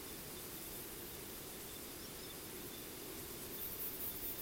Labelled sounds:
Common Sandpiper (Actitis hypoleucos)
- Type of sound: nocturnal flight call
- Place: EIN Alta Garrotxa - Coll de Malrem, Spain
- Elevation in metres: 1100
- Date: 2020-08-16 21:35